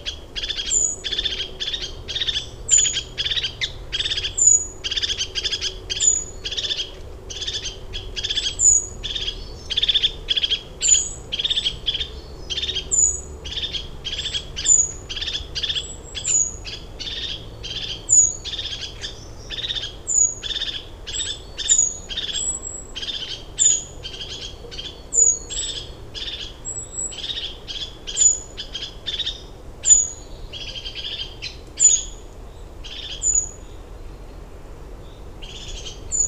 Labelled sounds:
European Crested Tit (Lophophanes cristatus)
- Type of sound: alarm call